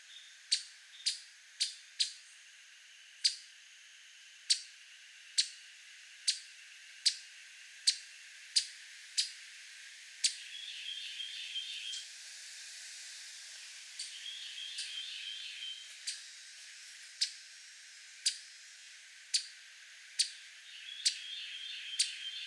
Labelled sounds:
Ovenbird (Seiurus aurocapilla)
- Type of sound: call